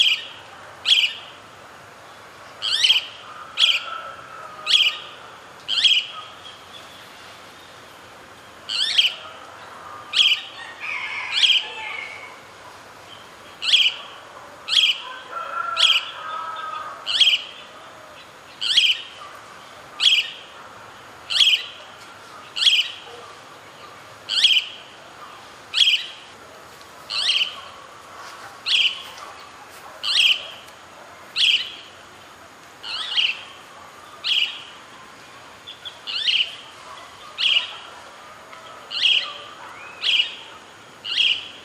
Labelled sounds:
Boat-billed Flycatcher (Megarynchus pitangua)